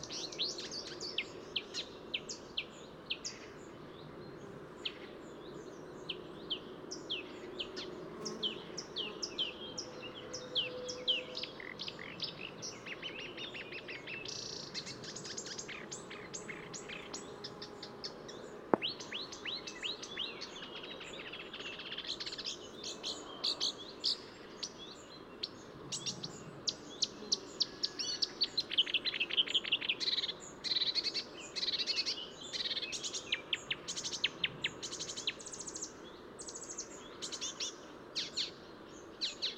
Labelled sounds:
Marsh Warbler (Acrocephalus palustris)
- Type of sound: song